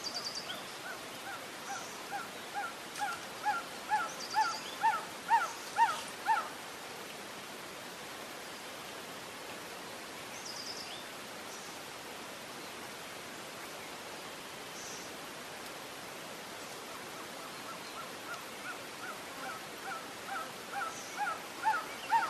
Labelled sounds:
Ecuadorian Trogon (Trogon mesurus)
- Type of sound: song